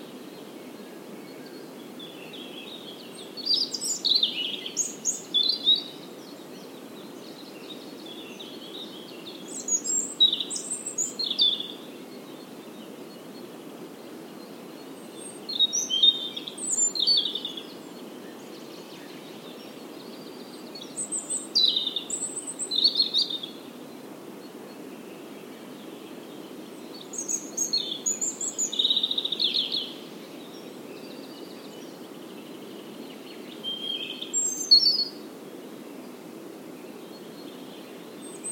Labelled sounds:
European Robin (Erithacus rubecula)
- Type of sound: song